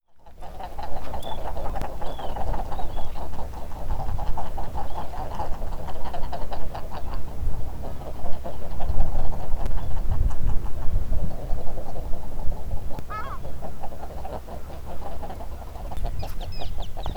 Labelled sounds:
Common Eider (Somateria mollissima)
- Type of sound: call
- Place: Cellardyke, Fife, Scotland, United Kingdom
- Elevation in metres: 10
- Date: 2019-06-22 10:30
- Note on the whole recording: Group of 10 females